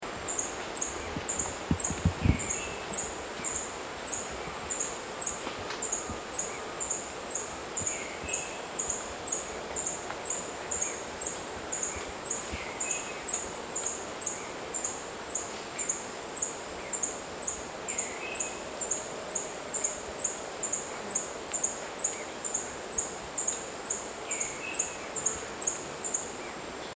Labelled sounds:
Long-tailed Hermit (Phaethornis superciliosus)
- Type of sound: call
- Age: adult
- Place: Reserva Biologica do Gurupi, Brazil
- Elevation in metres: 190
- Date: 2019-12-04 06:00